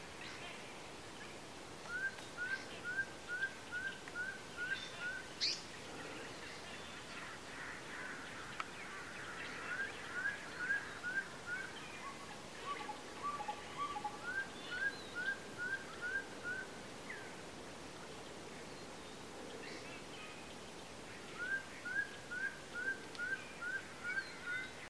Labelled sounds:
Common Scimitarbill (Rhinopomastus cyanomelas)
- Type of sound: song
- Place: Choma, Southern, Zambia
- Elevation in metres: 1400
- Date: 2015-02-11 09:30
- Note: An adult plumaged bird calling from the dense canopy of miombo woodland